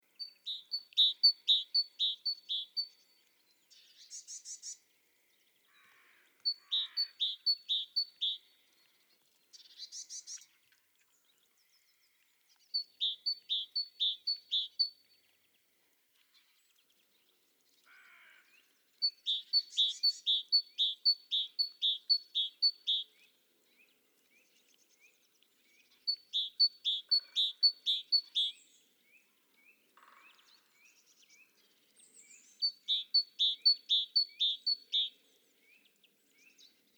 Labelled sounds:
Great Tit (Parus major)
- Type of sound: song
- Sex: male
- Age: adult
- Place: Helgøya, Ringsaker, Hedmark, Norway
- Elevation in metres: 280
- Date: 2022-03-21 11:34